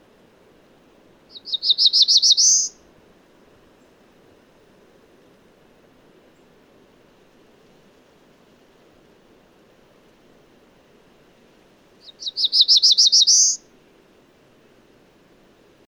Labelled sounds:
Black-throated Blue Warbler (Setophaga caerulescens)
- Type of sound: song